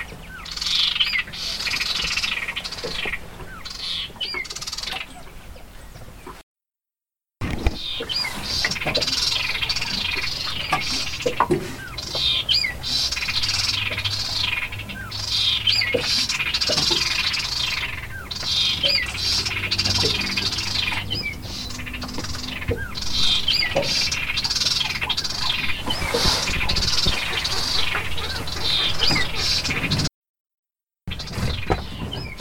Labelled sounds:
Apolinar's Wren (Cistothorus apolinari)
- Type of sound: song